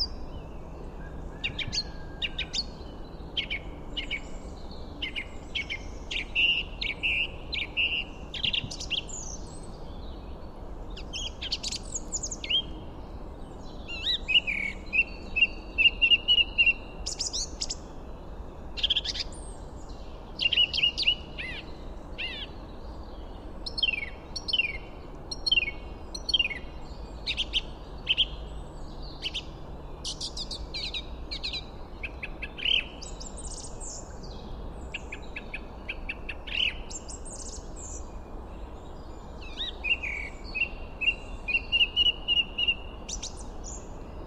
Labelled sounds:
Song Thrush (Turdus philomelos)
- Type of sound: song